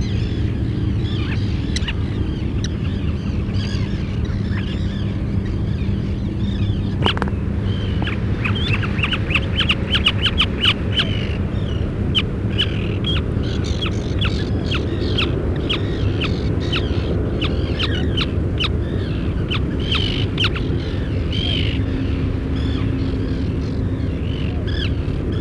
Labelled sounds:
Semipalmated Plover (Charadrius semipalmatus)
- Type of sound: call